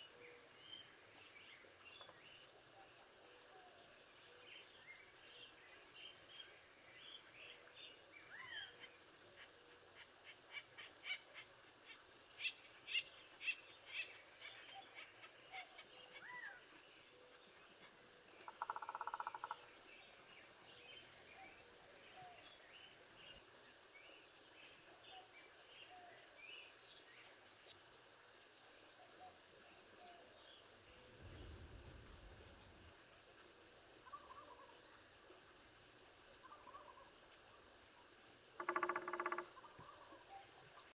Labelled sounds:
Acorn Woodpecker (Melanerpes formicivorus)